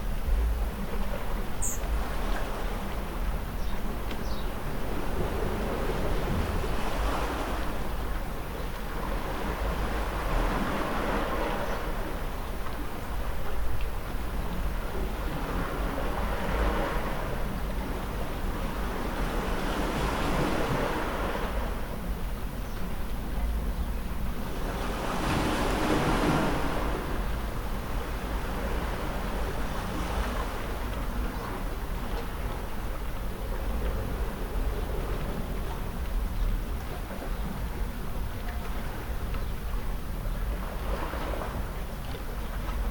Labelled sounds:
Mediterranean Flycatcher (Muscicapa tyrrhenica)
- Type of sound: call